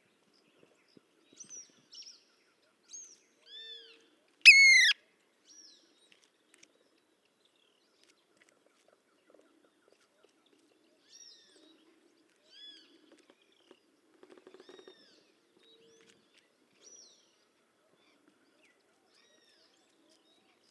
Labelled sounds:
Narrow-billed Woodcreeper (Lepidocolaptes angustirostris)
- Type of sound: call